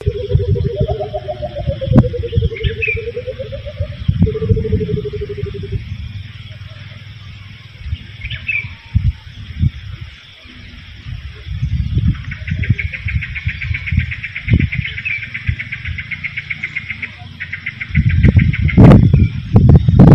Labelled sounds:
White-browed Coucal (Centropus superciliosus)
- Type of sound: call, song
- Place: Mandegee farm, oloitoktok, Kenya
- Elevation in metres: 1500
- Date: 2020-10-28 8:30
- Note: late dry season song from 3 birds responding to each other